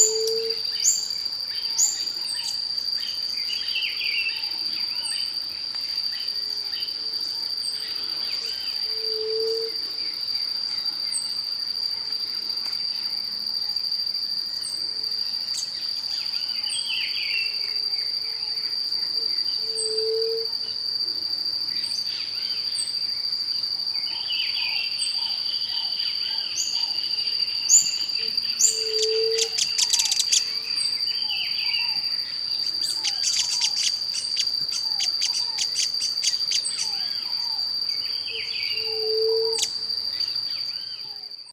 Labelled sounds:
Minas Gerais Tyrannulet (Phylloscartes roquettei)